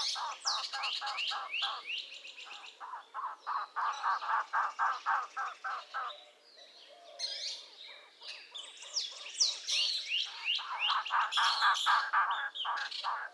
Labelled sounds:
Elegant Trogon (Trogon elegans)